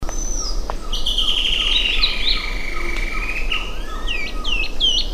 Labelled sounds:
Spix's Woodcreeper (Xiphorhynchus spixii)
- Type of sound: song
- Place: Pousada Rio Azul, PA, Brazil
- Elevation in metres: 220
- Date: 2007-07-30 06:05